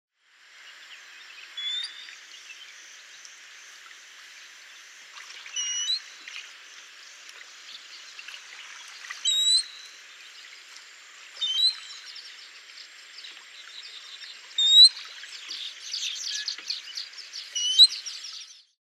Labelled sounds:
Great Stone-curlew (Esacus recurvirostris)